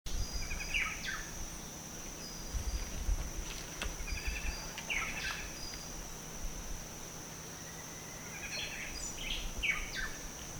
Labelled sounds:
Rosy Thrush-tanager (Rhodinocichla rosea)
- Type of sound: song
- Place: between Minca and RNA El Dorado, Sierra de Santa Marta, Magdalena, Colombia
- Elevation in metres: 800
- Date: 2013-06-13 07:00